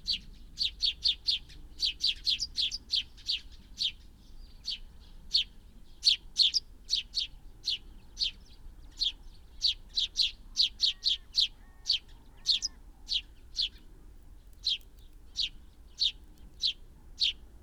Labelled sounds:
Eurasian Tree Sparrow (Passer montanus)